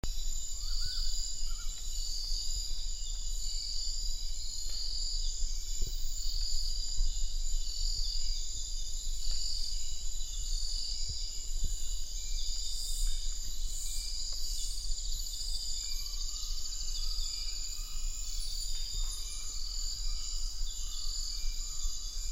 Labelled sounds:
Collared Puffbird (Bucco capensis)
- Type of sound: song
- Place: Porto Velho, Rondônia, Brazil
- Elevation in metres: 100
- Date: 2011-02-18 05:30